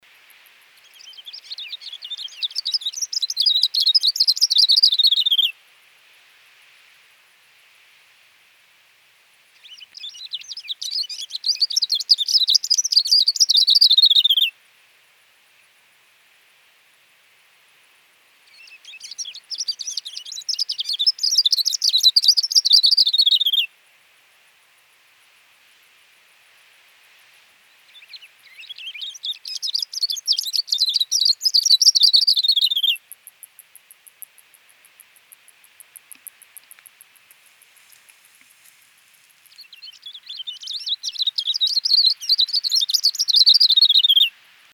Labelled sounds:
Cape Grassbird (Sphenoeacus afer)
- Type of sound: song
- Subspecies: afer
- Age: adult
- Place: Cape of Good Hope NP, Western Cape, South Africa
- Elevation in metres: 120
- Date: 2019-10-18 08:42
- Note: Same bird as XC512623, XC512624, XC512625